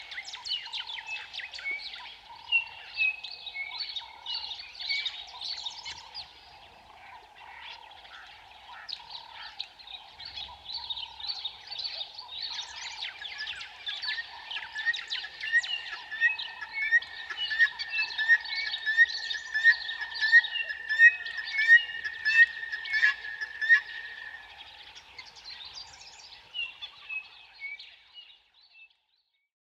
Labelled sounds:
Helmeted Guineafowl (Numida meleagris)
- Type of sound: song